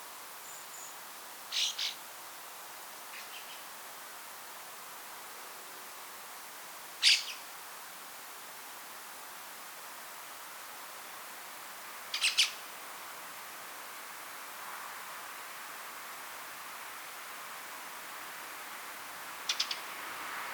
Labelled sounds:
Ring Ouzel (Turdus torquatus)
- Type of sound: nocturnal flight call
- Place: Amersfoort, Amersfoort, Utrecht, Netherlands
- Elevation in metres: 30
- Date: 2019-10-21 23:09